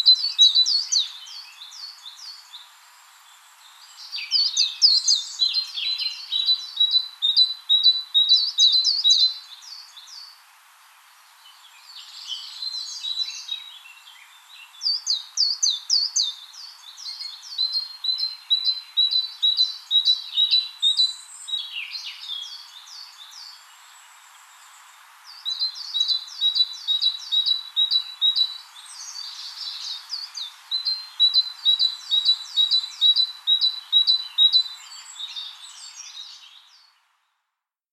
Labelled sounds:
Coal Tit (Periparus ater)
- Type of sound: song